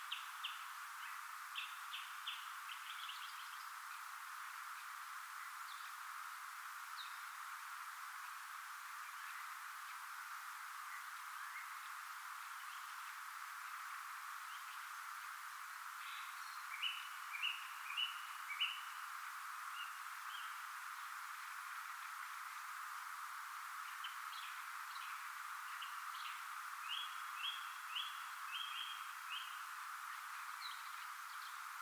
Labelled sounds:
Song Thrush (Turdus philomelos)
- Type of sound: song